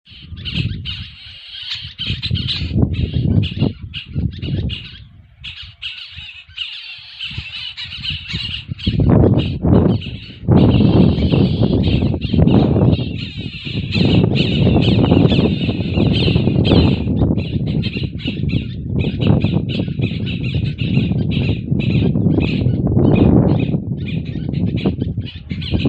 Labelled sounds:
Northern Pied Babbler (Turdoides hypoleuca)
- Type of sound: alarm call, call
- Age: adult
- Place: Mandegee farm, oloitoktok, Kenya
- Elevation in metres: 1500
- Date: 2020-10-03 18:23
- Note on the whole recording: birds calling on a fence with finger euphorbia